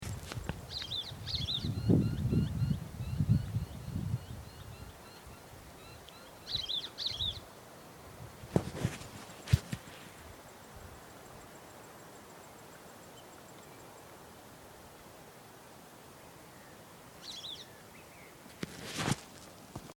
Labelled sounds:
Grey Honeyeater (Conopophila whitei)
- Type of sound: call
- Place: West Angelas mine site, Western Australia, Australia
- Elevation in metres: 700
- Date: 2013-03-29 07:00
- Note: Recording from Ipod. Bird calling strongly from approximately 2 m away, perched mid canopy of an Acacia aneura (Mulga) tree. Habitat of high quality Acacia aneura (Mulga) woodland. Bird very active foraging, constantly on the move from one tree to another, similar to thornbill behaviour. Lifer for me coupled with crippling views. Knew the call instantly after hours of memorizing and dreaming of hearing the call